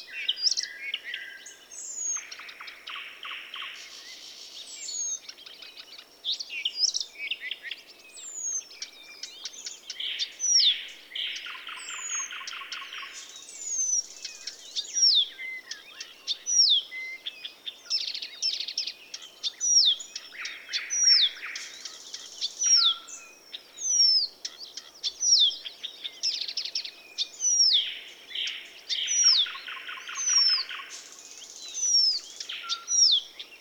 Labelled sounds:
Blyth's Reed Warbler (Acrocephalus dumetorum)